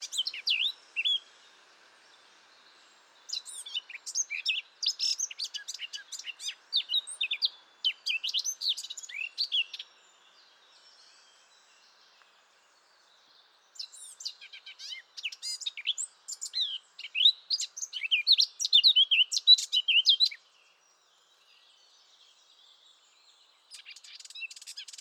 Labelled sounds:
Eurasian Blackcap (Sylvia atricapilla)
- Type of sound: song
- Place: Valle du Gesvres entre pont de Massigné y Pont de Forges, La Chapelle-sur-Erdre, Loire-Atlantique, Pays de la Loire, France
- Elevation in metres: 10
- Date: 2022-05-03 07:41
- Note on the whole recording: wildtronics mono amplified Tascam Dr05 Probably Sylvia atricapilla o Sylvia borin... il y a bcp de note de borin, mais j'ai un doute que ce ne soit pas des imitations de Sylvia atricapilla. J¡ai vu une femelle de Syl atr. un buisson en bord de route et foret. Aprés discussion, entre 4 XC observeurs, Sylvia atricapilla a été retenue